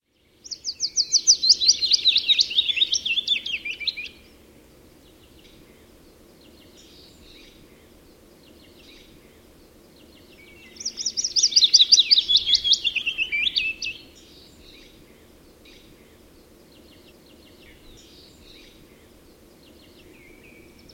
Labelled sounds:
Willow Warbler (Phylloscopus trochilus)
- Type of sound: song
- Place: Lapinjärvi, Laukaa, Central Finland, Finland
- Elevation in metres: 90
- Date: 2007-05-11 07:00